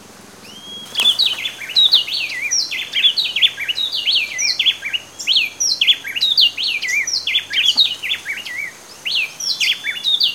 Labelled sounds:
Fawn-breasted Wren (Cantorchilus guarayanus)
- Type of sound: song
- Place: Hamburgo, Riberalta, Beni, Bolivia
- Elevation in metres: 130
- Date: 2018-07-21 16:00